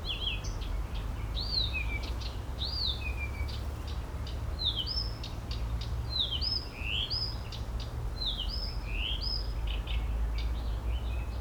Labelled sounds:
Blyth's Reed Warbler (Acrocephalus dumetorum)
- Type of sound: song